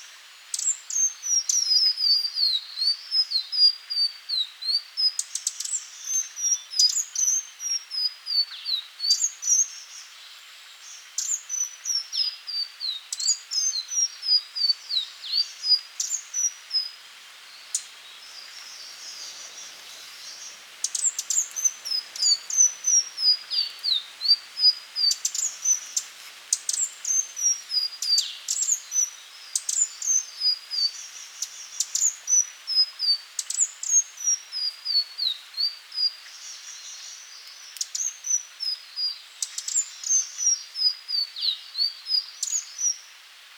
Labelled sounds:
Indigo Flycatcher (Eumyias indigo)